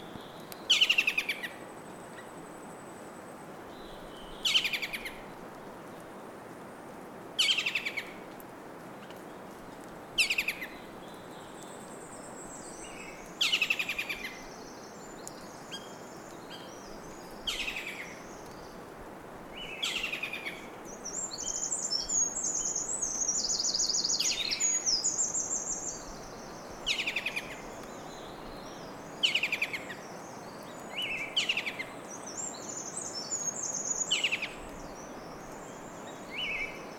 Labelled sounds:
White-whiskered Laughingthrush (Trochalopteron morrisonianum)
- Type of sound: song
- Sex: female
- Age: adult
- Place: Yushan, Taiwan
- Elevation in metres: 3200
- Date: 2011-05-19 11:52